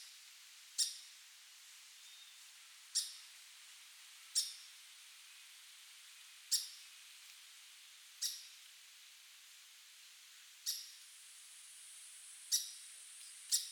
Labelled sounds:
Streaked Flycatcher (Myiodynastes maculatus)
- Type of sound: call